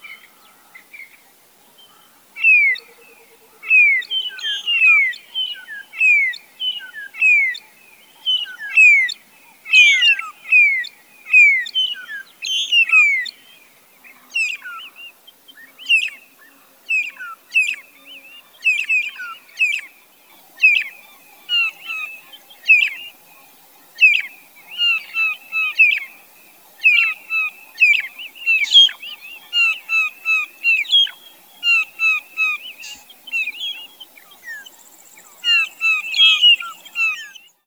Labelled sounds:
Magpie Shrike (Urolestes melanoleucus)
- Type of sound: song